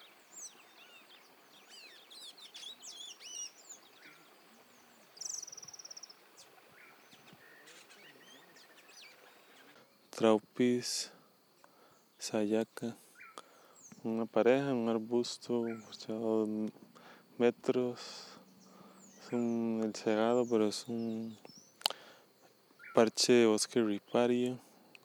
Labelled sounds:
Sayaca Tanager (Thraupis sayaca)
- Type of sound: call